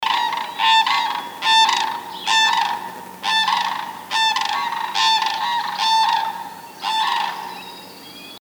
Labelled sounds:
Sandhill Crane (Antigone canadensis)
- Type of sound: call
- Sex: female, male
- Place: Illinois Beach State Park South, Lake County, Illinois, United States
- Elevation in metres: 180
- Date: 2016-05-30 08:26